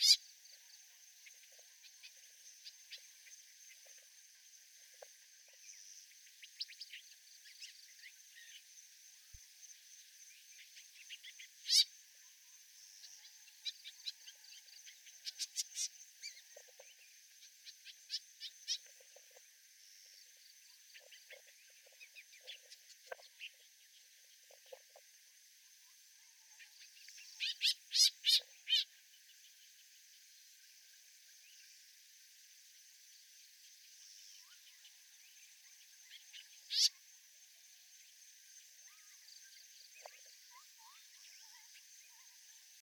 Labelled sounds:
Ashy Woodswallow (Artamus fuscus)
- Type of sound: call